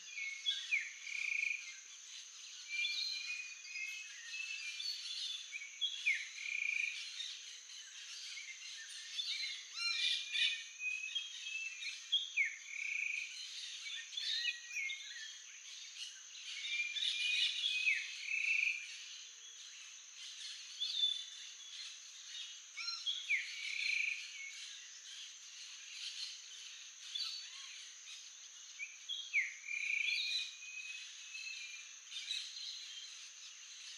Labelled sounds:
Striped Cuckoo (Tapera naevia)
- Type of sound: song